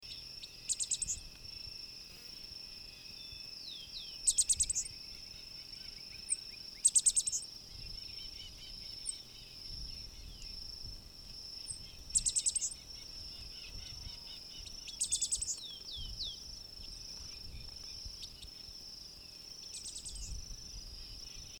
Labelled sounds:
Black-masked Finch (Coryphaspiza melanotis)
- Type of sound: song
- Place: Ibertioga, Minas Gerais, Brazil
- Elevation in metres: 1000
- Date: 2013-11-10 06:39